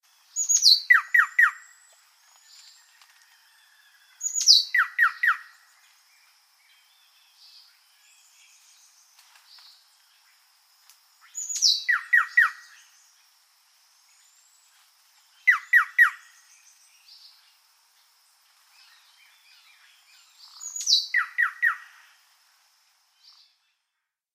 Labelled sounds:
Long-billed Wren (Cantorchilus longirostris)
- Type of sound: call
- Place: Reserva Ecológica de Guapi Açu (REGUA), RJ, Brazil
- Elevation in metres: 30
- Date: 2015-09-27 15:30